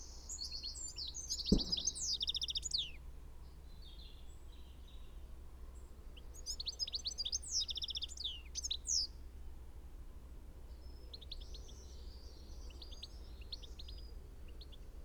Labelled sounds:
European Goldfinch (Carduelis carduelis)